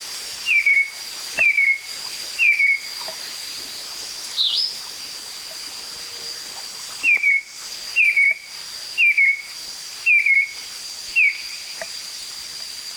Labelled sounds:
Red-crowned Ant Tanager (Habia rubica)
- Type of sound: song
- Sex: male
- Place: Campo Mourão, Paraná, Brazil
- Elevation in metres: 650
- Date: 2015-11-05 06:30